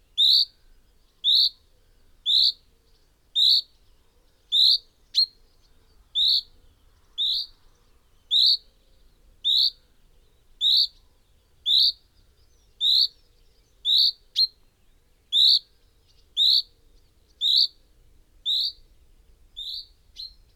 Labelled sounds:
Common Chaffinch (Fringilla coelebs)
- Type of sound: call